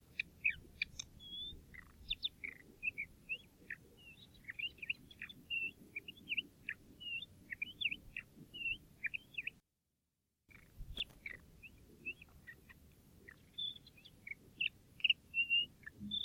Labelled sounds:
Ant-eating Chat (Myrmecocichla formicivora)
- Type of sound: song
- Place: Potchefstroom, Southern DC, North West, South Africa
- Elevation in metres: 1300
- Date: 2013-09-05 13:00
- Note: Open grassland. Bird on fence